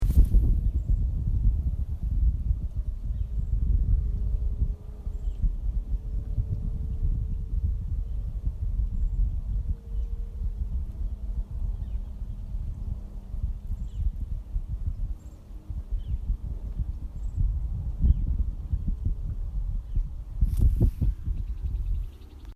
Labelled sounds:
Northern Flicker (Colaptes auratus)
- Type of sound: call
- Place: California (near Poway), San Diego County, California, United States
- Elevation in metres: 240
- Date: 2017-01-25 16:45
- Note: Heard calling in the distant oak trees towards Blue Sky Ecological Reserve